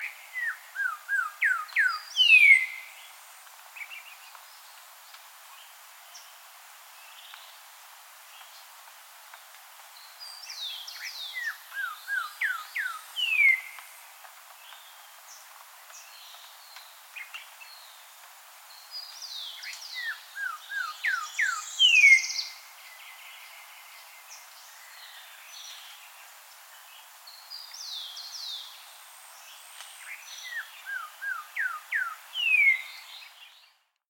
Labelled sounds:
Blue-grey Saltator (Saltator coerulescens)
- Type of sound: song
- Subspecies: azarae
- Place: Napo: V.Sumaco: 1 km S "Wild Sumaco Lodge", Ecuador
- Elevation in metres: 1500
- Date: 2017-10-19 10:00